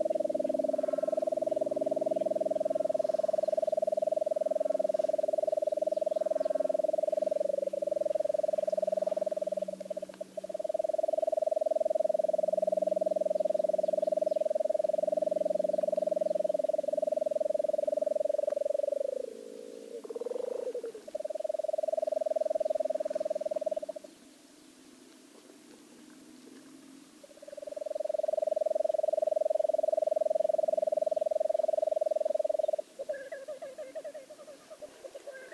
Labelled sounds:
Lesser Nighthawk (Chordeiles acutipennis)